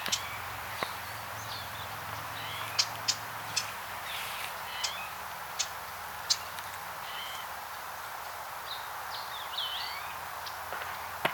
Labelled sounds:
Marsh Wren (Cistothorus palustris)
- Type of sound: call
- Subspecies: browningi
- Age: adult
- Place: Swan Lake, Victoria, B.C., Canada
- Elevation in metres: 10
- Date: 2021-10-01 08:20
- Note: Calls from single individual in marshy reeds west of lollipop boardwalk, with nearby small wetland trees. Background species include calls from perhaps Red-eyed or Cassin's Vireo?